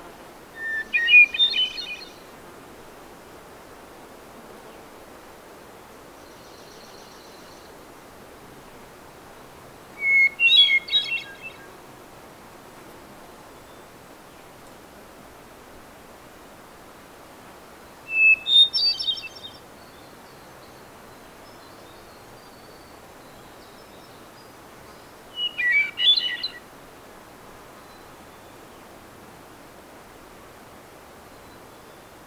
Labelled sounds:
Hermit Thrush (Catharus guttatus)
- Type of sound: song